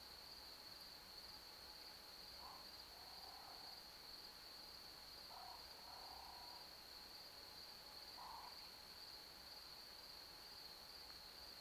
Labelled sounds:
Great Crested Grebe (Podiceps cristatus)
- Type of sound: nocturnal flight call
- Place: Guerfand, Saône-et-Loire, Bourgogne-Franche-Comté, France
- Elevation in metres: 200
- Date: 2020-05-04 22:00
- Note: Recording not modofied, Migrating bird